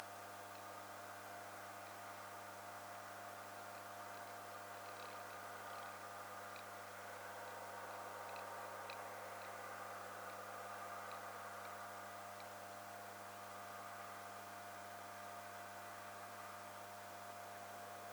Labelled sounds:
Garganey (Spatula querquedula)
- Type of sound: nocturnal flight call
- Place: Stepnoy, Sozak, South Kazakhstan Province, Kazakhstan
- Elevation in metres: 260
- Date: 2022-04-07 02:22